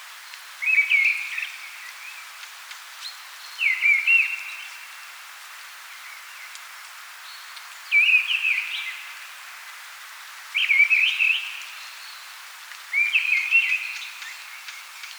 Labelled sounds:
Mistle Thrush (Turdus viscivorus)
- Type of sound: song